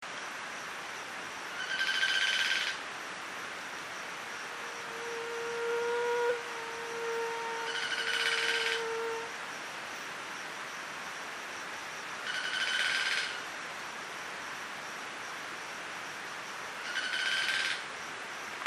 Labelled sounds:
Sunbittern (Eurypyga helias)
- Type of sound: alarm call
- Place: Porto Estrela, Mato Grosso, Brazil
- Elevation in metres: 270
- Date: 2017-01-08 08:00